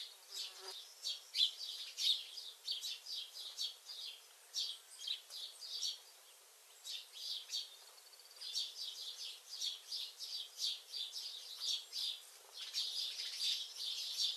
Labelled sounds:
House Sparrow (Passer domesticus)